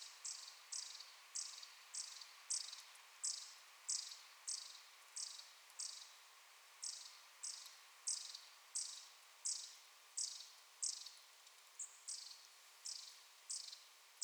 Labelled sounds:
Long-tailed Tit (Aegithalos caudatus)